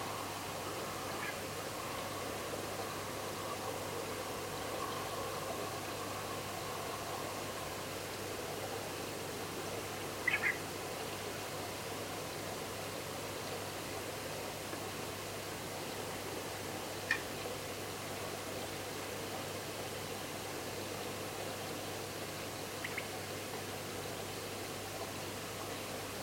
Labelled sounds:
Common Quail (Coturnix coturnix)
- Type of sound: call, flight call, nocturnal flight call
- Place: Great Britain (near Meppershall), Central Bedfordshire, England, United Kingdom
- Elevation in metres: 70
- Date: 2020-05-26 03:12
- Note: Audacity noise reduction applied to recording + 300Hz low-cut filter set on recorder